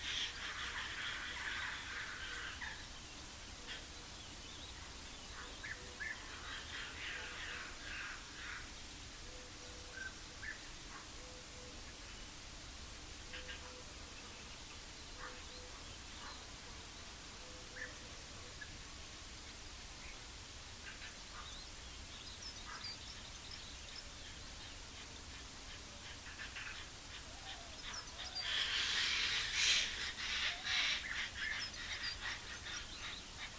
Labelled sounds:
European Roller (Coracias garrulus)
- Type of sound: call